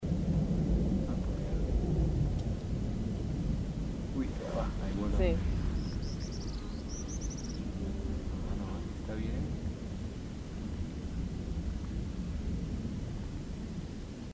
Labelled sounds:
Rusty-fronted Canastero (Asthenes ottonis)
- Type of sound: song
- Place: Lake Huacarpay, Cusco, Peru
- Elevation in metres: 2400
- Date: 2011-11-09 08:00